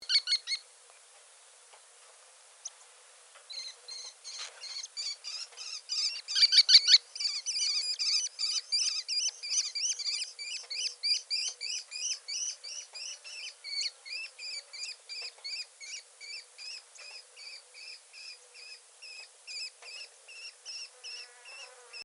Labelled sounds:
American Kestrel (Falco sparverius)
- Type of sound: begging call, call
- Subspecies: sparverius
- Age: juvenile
- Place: King City, San Benito, California, United States
- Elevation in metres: 240
- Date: 2013-06-16 08:00